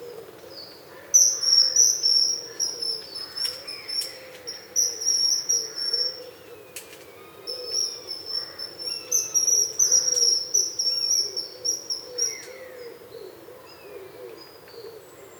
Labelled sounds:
Common Kingfisher (Alcedo atthis)
- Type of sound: call
- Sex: female, male
- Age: adult
- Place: Wheldrake Ings NR, York, England, United Kingdom
- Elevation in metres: 10
- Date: 2022-08-07 07:30
- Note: calls pair near nest; HPF 400Hz for traffic